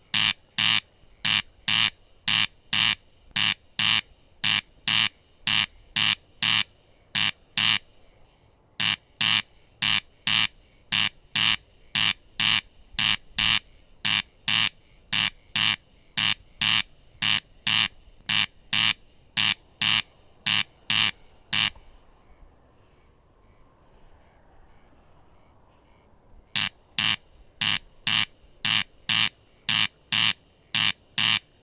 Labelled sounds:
Corn Crake (Crex crex)
- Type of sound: song